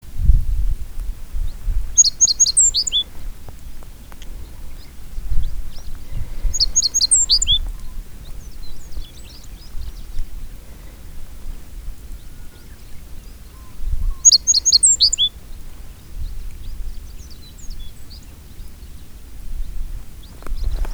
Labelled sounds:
Japanese Reed Bunting (Emberiza yessoensis)
- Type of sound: song
- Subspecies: continentalis
- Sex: male
- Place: Khasanskiy rayon, Primorskiy kray, Russian Federation
- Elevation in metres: 130
- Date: 2015-05-28 10:00